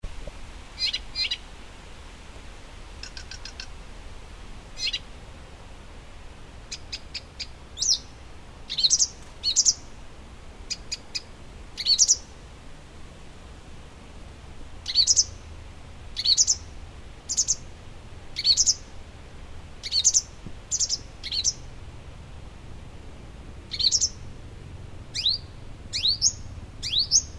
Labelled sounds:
Blyth's Reed Warbler (Acrocephalus dumetorum)
- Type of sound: song
- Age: adult
- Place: Minsk, Minski rajon, Minskaja voblasć, Belarus
- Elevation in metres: 200
- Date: 2020-06-03 02:00